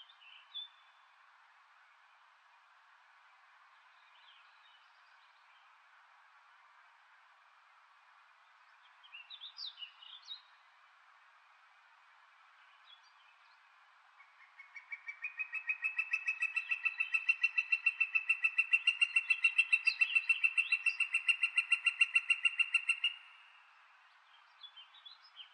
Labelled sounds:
Northern Flicker (Colaptes auratus)
- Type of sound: song